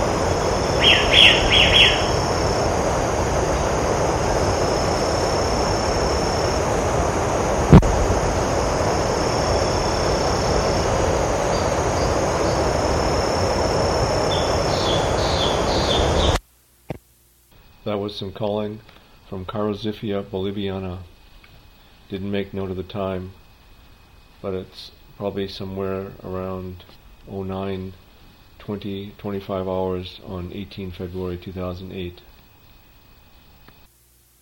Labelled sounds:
Yungas Manakin (Chiroxiphia boliviana)
- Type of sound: calling at lek